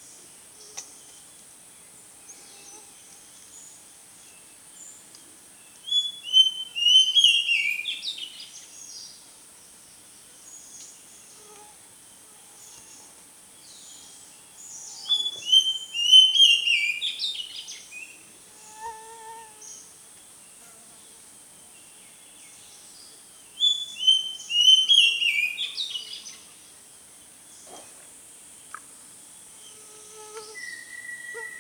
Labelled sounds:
Blue-black Grosbeak (Cyanoloxia cyanoides)
- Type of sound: song